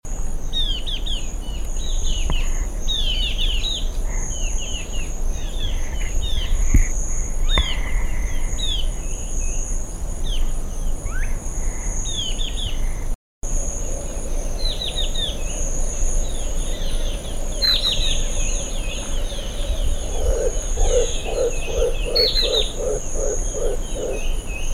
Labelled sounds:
Dusky White-eye (Zosterops finschii)
- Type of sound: call
- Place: Ngarmeduu Bay Conservation Area, Koror, Palau
- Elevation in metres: 0